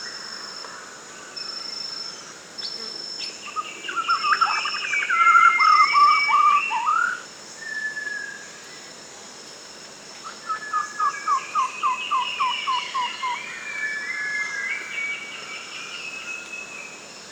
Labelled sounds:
White-crowned Shama (Copsychus stricklandii)
- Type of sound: song